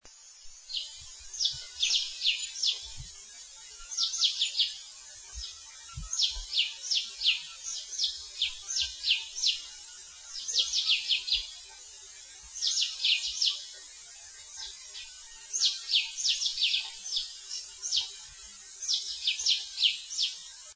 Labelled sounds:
Yellow-green Grosbeak (Caryothraustes canadensis)
- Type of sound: call, song
- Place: San Isidro, Sifontes, Bolívar, Venezuela
- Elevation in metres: 160
- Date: 2007-05-24 17:00
- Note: Calls and songs of bird of unknown sex, perched on treetop